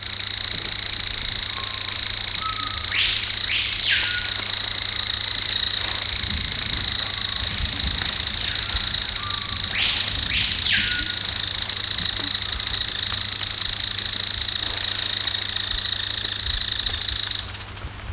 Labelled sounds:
Plain-brown Woodcreeper (Dendrocincla fuliginosa)
- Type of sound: song
- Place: Cocha Cashu Biological Station, Manu National Park, Peru
- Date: 2001-09-04
- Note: single song. Habitat: Evergreen lowland forest, Flood plain forest. Ref: CC5B448